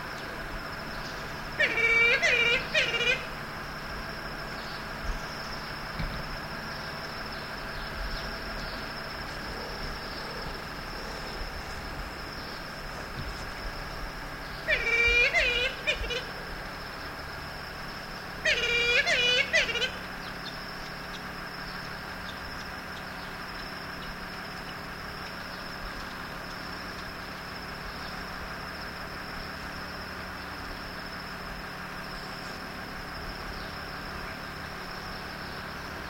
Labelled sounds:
Christmas Frigatebird (Fregata andrewsi)
- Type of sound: call